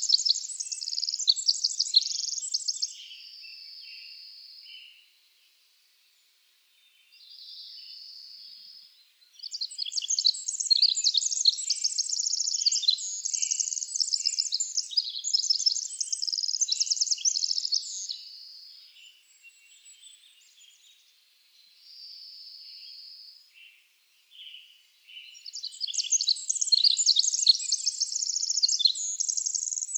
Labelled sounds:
Pacific Wren (Troglodytes pacificus)
- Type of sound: song